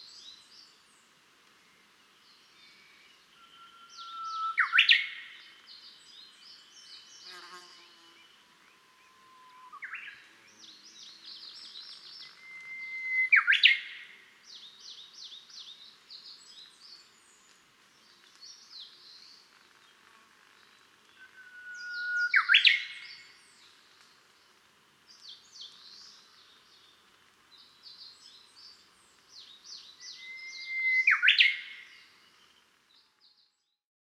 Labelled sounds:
Japanese Bush Warbler (Horornis diphone)
- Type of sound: song